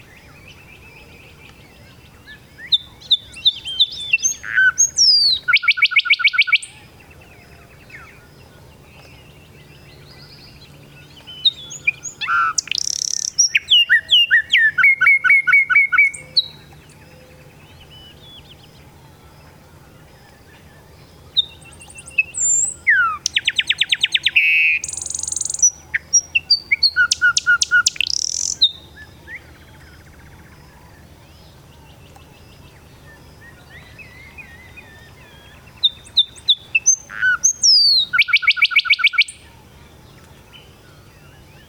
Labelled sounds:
Banded Wren (Thryophilus pleurostictus)
- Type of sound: song